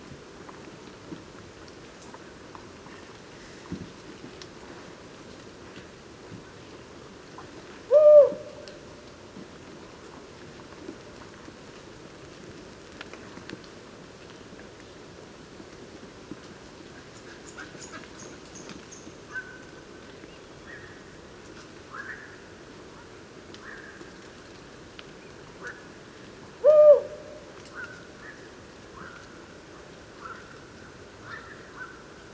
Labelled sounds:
Tawny Owl (Strix aluco)
- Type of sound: call